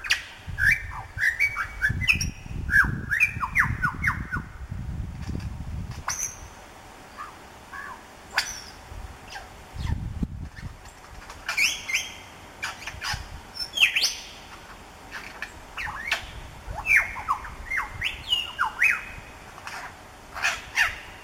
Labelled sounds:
Superb Lyrebird (Menura novaehollandiae)
- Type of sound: song